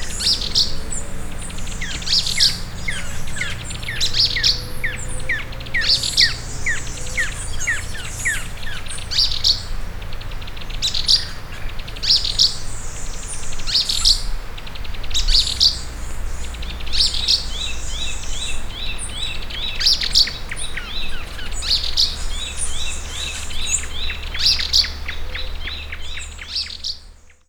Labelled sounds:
Mouse-colored Tyrannulet (Phaeomyias murina)
- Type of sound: alarm call